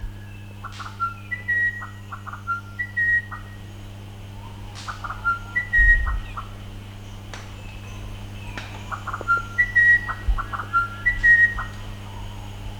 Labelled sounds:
Song Wren (Cyphorhinus phaeocephalus)
- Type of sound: song
- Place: Bilsa Research Station, Ecuador
- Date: 2002-09-08 11:00
- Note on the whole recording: Perch height 1 m. Distance to mike: 5 to 15 m. Response to playback. Bird approached on playback. long series in response to playback of Musician wren from SE Peru. Habitat: Evergreen foothill forest. Ref: EC05A230